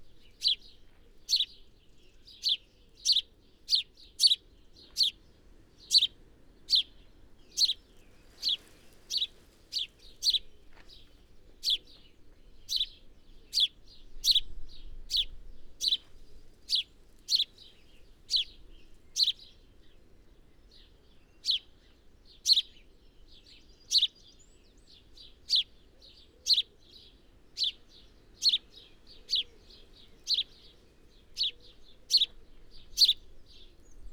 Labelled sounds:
House Sparrow (Passer domesticus)
- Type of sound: song